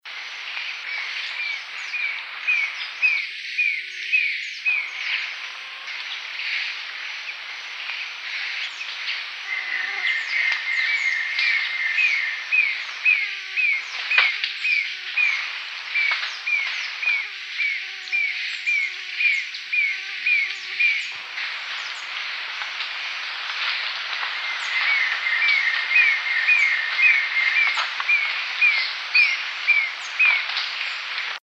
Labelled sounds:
Ihering's Antwren (Myrmotherula iheringi)
- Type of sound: song
- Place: Rio Chandless, Parque Estadual Chandless, Manoel Urbano, Acre, Brazil
- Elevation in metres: 190
- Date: 2008-02-25 13:21
- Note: DCB 611-14a